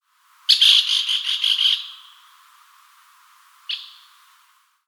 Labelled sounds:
Great Spotted Woodpecker (Dendrocopos major)
- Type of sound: call
- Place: Riesewohld, Dithmarschen, Schleswig-Holstein, Germany
- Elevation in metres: 55
- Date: 2011-04-03
- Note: in mixed dedicuous forest with old beeches